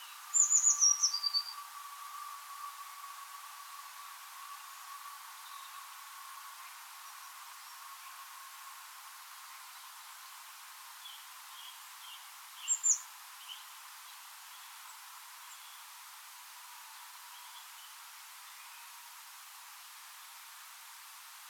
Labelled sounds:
Eurasian Blue Tit (Cyanistes caeruleus)